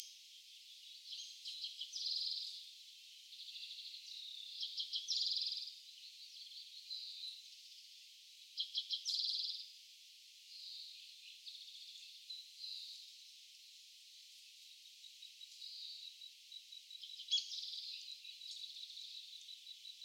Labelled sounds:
Spotted Towhee (Pipilo maculatus)
- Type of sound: call, song
- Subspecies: montanus
- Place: San Simon, Cochise County, Arizona, United States
- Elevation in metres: 1600
- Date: 2019-08-17 05:32